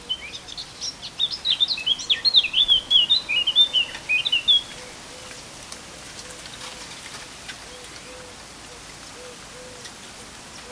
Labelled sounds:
Eurasian Blackcap (Sylvia atricapilla)
- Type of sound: song
- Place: Santa Maria (near Tavira), Tavira, Faro, Portugal
- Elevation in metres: 10
- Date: 2019-05-10 18:03